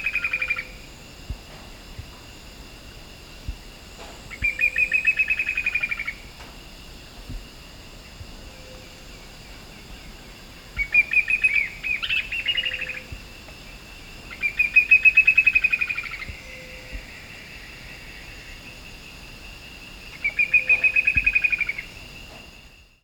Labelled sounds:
Dusky Antbird (Cercomacroides tyrannina)
- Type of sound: song